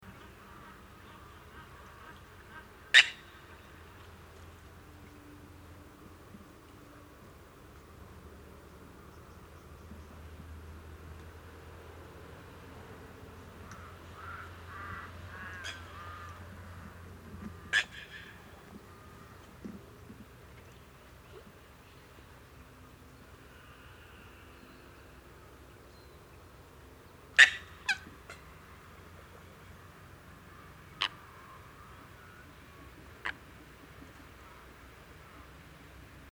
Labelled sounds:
Eurasian Coot (Fulica atra)
- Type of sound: call
- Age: adult
- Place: Eugenana, Devonport City Council, Tasmania, Australia
- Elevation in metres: 30
- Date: 2020-06-11 10:00